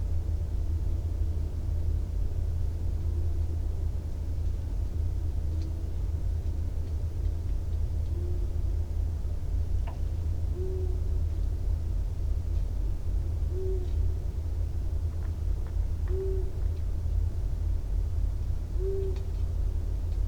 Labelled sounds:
Long-eared Owl (Asio otus)
- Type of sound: song